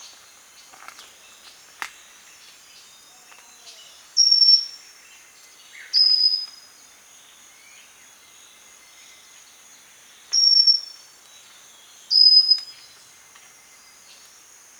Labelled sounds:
Pygmy Cupwing (Pnoepyga pusilla)
- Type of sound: song